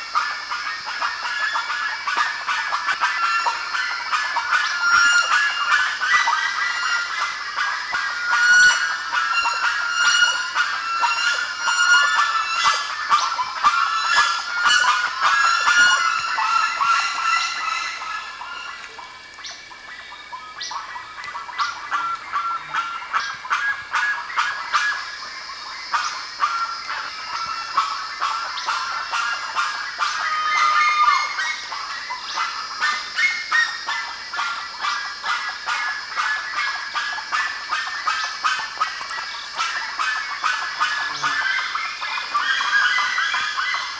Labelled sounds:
Cauca Guan (Penelope perspicax)
- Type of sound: alarm call